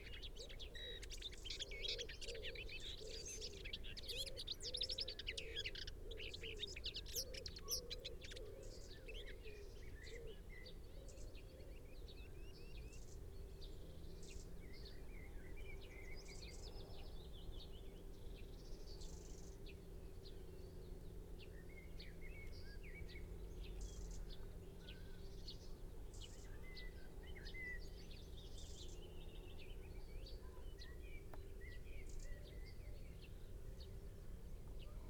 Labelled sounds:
Lesser Whitethroat (Curruca curruca)
- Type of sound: song